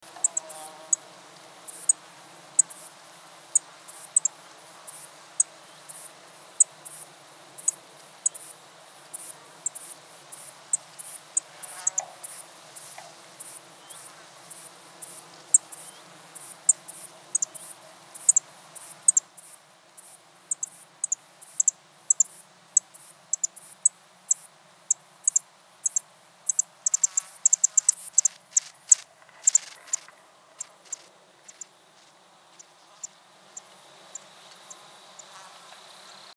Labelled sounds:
Cirl Bunting (Emberiza cirlus)
- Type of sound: call
- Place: Forêt Domaniale des Trois Pignons (near Arbonne-la-Forêt), Seine-et-Marne, Île-de-France, France
- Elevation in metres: 70
- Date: 2013-09-04 10:30
- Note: An adult perched, then flying off at the end, over me. Typical short calls